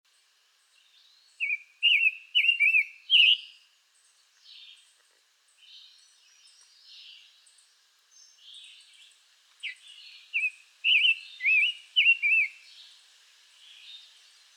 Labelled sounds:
Summer Tanager (Piranga rubra)
- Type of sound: song
- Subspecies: rubra
- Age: adult
- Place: Greer Crossing Campground, Mark Twain NF, Missouri, United States
- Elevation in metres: 180
- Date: 2023-05-10 10:33
- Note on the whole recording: not seen; sounds like Summer to me (Scarlet also in area), calls of Summer heard from this area including after 2:05, 4:21, 4:26; interval shortened at end, faint calls and phrases in flight from four-bird chase